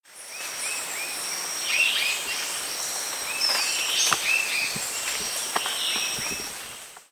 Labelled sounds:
Ruddy-tailed Flycatcher (Terenotriccus erythrurus)
- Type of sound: song
- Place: Roura, Beauséjour, French Guiana
- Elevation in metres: 110
- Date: 2019-10-06 16:00